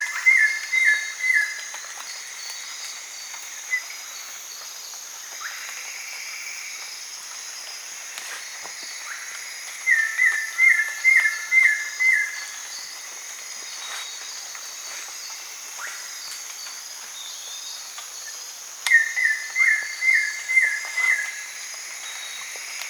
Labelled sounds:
White-shouldered Antbird (Percnostola melanoceps)
- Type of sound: song
- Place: Sani lodge, Napo, Ecuador
- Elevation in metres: 220
- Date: 2012-04-01 06:06